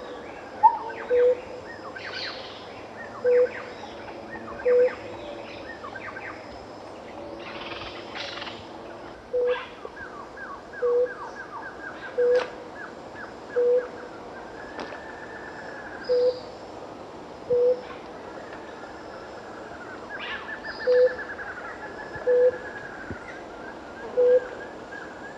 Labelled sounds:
Blue Ground Dove (Claravis pretiosa)
- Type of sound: song